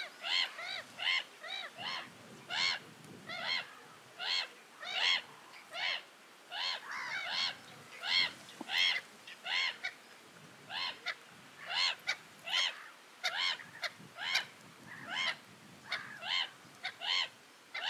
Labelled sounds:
Black-headed Gull (Chroicocephalus ridibundus)